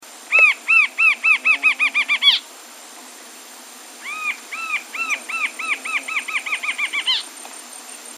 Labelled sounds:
Rufous-winged Antshrike (Thamnophilus torquatus)
- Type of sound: song
- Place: Margens da TO-134, Darcinópolis, State of Tocantins, Brazil
- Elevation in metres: 340
- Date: 2009-05-13 16:30